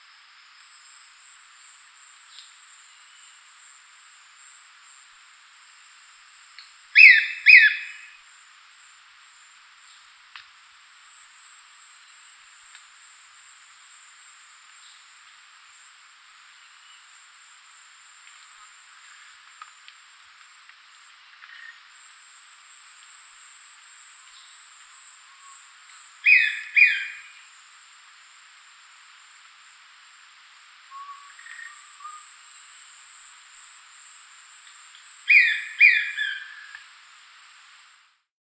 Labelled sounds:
Brownish Twistwing (Cnipodectes subbrunneus)
- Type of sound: song